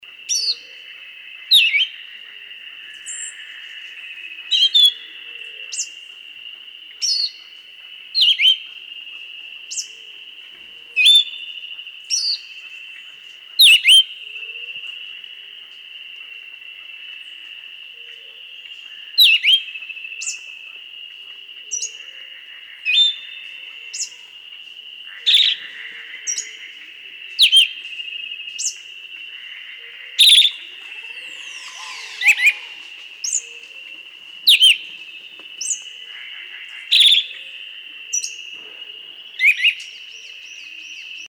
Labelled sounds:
Black-hooded Thrush (Turdus olivater)
- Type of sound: song
- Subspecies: sanctaemartae
- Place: RNA El Dorado, Sierra de Santa Marta, Magdalena, Colombia
- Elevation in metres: 1960
- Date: 2012-04-13 17:52
- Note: Edge of montane forest by lodge. High up. After playback